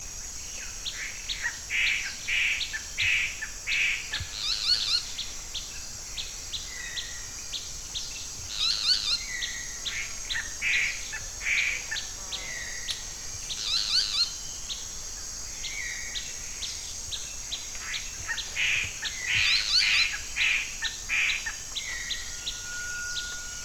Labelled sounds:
Grey Antbird (Cercomacra cinerascens)